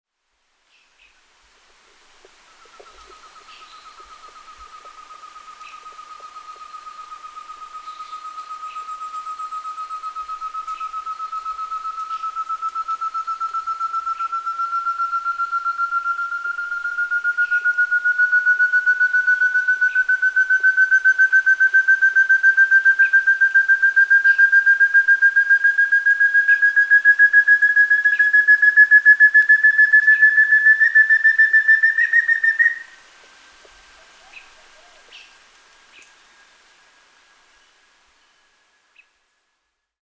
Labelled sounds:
Cryptic Antthrush (Chamaeza meruloides)
- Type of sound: song
- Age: adult
- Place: Dores do Rio Preto, Espírito Santo, Brazil
- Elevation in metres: 950
- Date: 2020-07-26 10:30